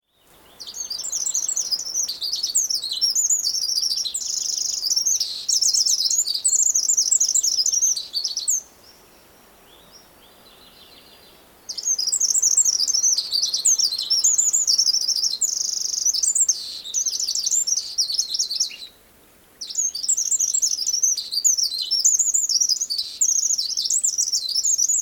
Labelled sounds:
Eurasian Wren (Troglodytes troglodytes)
- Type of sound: song
- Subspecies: nipalensis
- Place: Sindhupalchok (near Helambu), Bagmati, Central Region, Nepal
- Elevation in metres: 3500
- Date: 2012-04-10 09:00